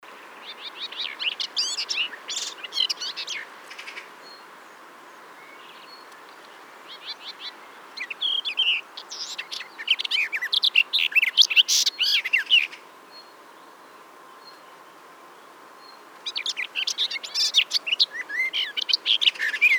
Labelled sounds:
Garden Warbler (Sylvia borin)
- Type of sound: song
- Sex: male
- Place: Warszawa (near Warsaw), Warszawa, Masovian Voivodeship, Poland
- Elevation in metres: 80
- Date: 2013-05-08 11:20